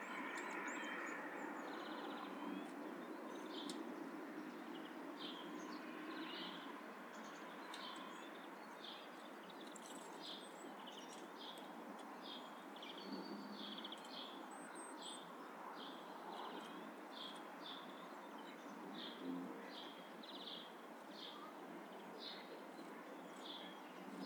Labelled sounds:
House Sparrow (Passer domesticus)
- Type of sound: call